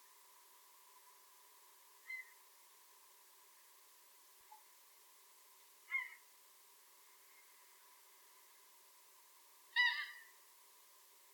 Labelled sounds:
Greater White-fronted Goose (Anser albifrons)
- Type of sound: nocturnal flight call
- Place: Nijmegen, Nijmegen, Gelderland, Netherlands
- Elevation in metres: 30
- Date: 2020-10-11 01:03